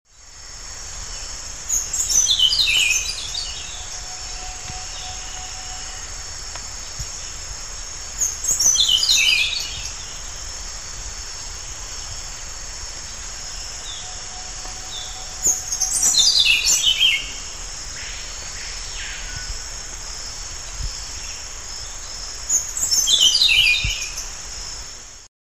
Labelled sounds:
Buff-throated Saltator (Saltator maximus)
- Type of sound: call, song
- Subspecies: maximus
- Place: Saint-Eugène, Petit Saut lake, French Guiana
- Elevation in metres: 50
- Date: 2003-11-07